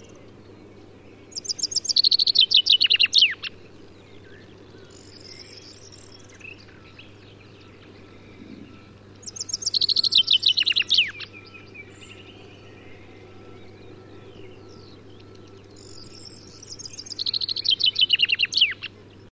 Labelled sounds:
Common Chaffinch (Fringilla coelebs)
- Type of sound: song